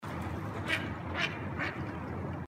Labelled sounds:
Mallard (Anas platyrhynchos)
- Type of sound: alarm call
- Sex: female
- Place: Летний сад (near Sankt-Peterburg), gorod Sankt-Peterburg, Saint Petersburg, Russian Federation
- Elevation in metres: 10
- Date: 2015-12-31 11:30
- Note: A group about 30 Mallards, some fighting